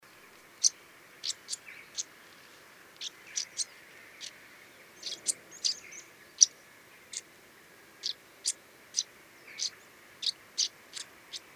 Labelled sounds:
Zitting Cisticola (Cisticola juncidis)
- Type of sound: call
- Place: Uitkerkse polders, West-Vlaanderen, Belgium
- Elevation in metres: 0
- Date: 2020-09-10 08:30